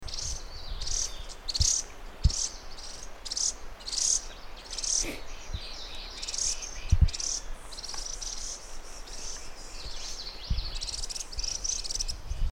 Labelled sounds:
Fulvous Parrotbill (Suthora fulvifrons)
- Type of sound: call
- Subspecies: cyanophrys
- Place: Tang Jia He Nature Reserve, Sichuan c2100m, China
- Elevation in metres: 2400
- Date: 2012-06-18 14:15